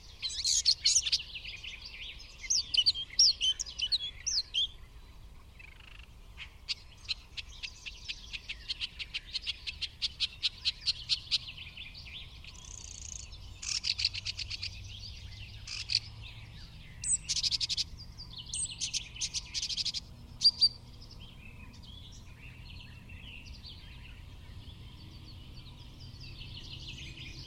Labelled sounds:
Red-backed Shrike (Lanius collurio)